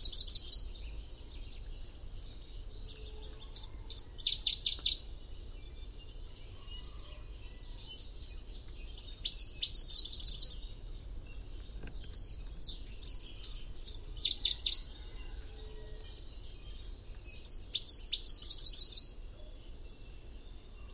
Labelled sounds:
Rusty-crowned Ground Sparrow (Melozone kieneri)
- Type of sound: song